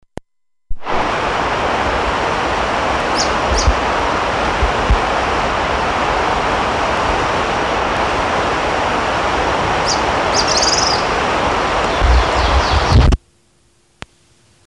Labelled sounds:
Cinnamon-faced Tyrannulet (Phylloscartes parkeri)
- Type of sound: call, song
- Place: Quita Calzones, Manu Road, Cusco, Peru
- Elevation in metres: 980
- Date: 2008-08-04